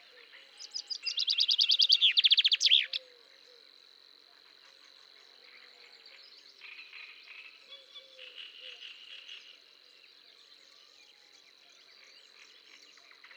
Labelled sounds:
Common Chaffinch (Fringilla coelebs)